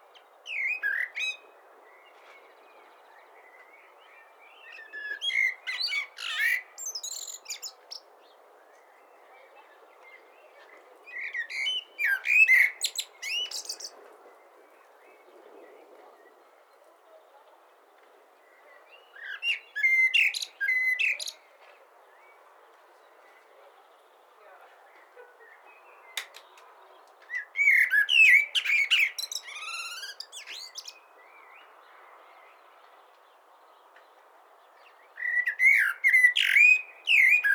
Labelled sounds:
Common Blackbird (Turdus merula)
- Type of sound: song